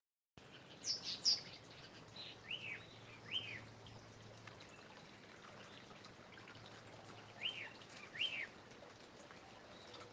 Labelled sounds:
Southern Black Tit (Melaniparus niger)
- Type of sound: call
- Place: Seafield (near Port Alfred), Western District, Eastern Cape, South Africa
- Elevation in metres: 50
- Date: 2016-09-28 17:00